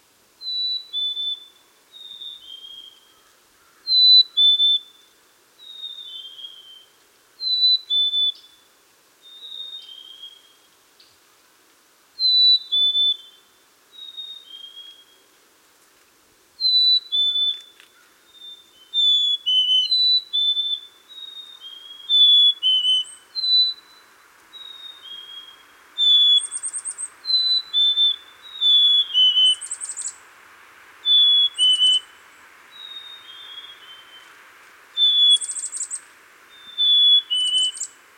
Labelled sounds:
Black-capped Chickadee (Poecile atricapillus)